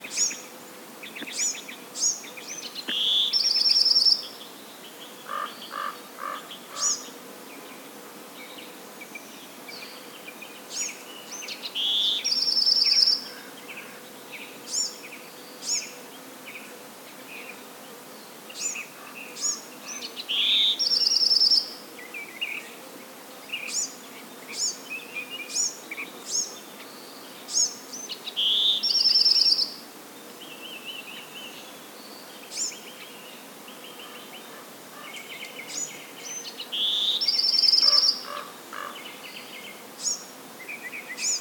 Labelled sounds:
Bewick's Wren (Thryomanes bewickii)
- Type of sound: call, song
- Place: Rubio Canyon, Altadena, San Gabriel Mountains, Los Angeles County, California, United States
- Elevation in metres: 550
- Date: 2020-05-02 10:40
- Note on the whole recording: Recorded in a deep canyon bottom with coast and canyon live oak; California bay; bigleaf maple; white alder; and chaparral. Equipment: Sony PCM-M10 and a Sennheiser ME67. Edits: normalized to -3 dB